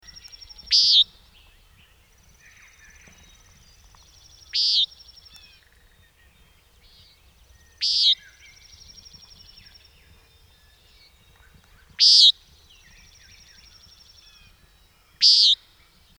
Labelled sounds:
Common Nighthawk (Chordeiles minor)
- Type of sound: call
- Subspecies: minor
- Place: Stephan Bridge Road, Crawford Co., Michigan, United States
- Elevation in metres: 370
- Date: 2010-06-14 05:50